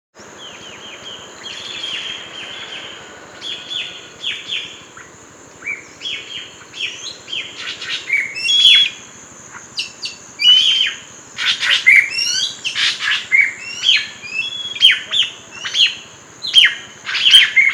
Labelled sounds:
Masked Laughingthrush (Pterorhinus perspicillatus)
- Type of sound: call
- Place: Bach Ma National Park, Vietnam
- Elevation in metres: 1000
- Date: 2013-01-12 07:54